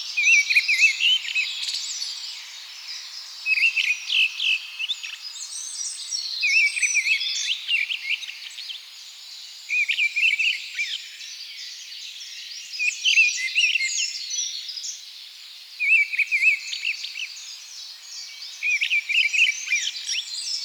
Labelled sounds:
Mistle Thrush (Turdus viscivorus)
- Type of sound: song